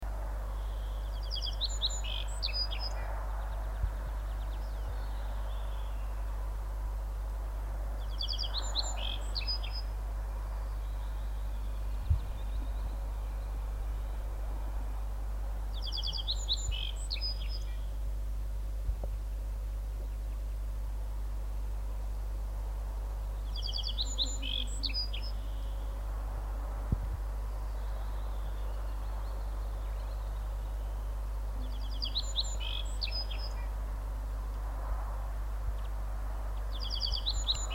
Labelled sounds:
Little Bunting (Emberiza pusilla)
- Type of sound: song
- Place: Ivalo, Lapland, Finland
- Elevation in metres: 120
- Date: 2010-06-10 16:00